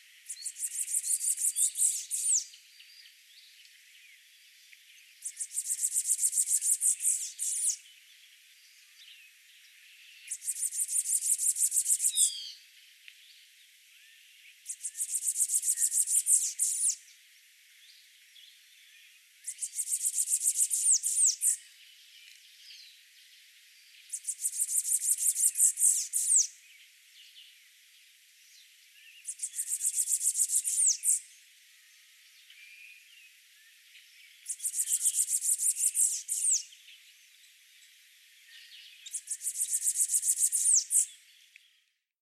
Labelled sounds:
Bananaquit (Coereba flaveola)
- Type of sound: song
- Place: Ayampe river valley, Ecuador
- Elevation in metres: 80
- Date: 2015-01-24 09:00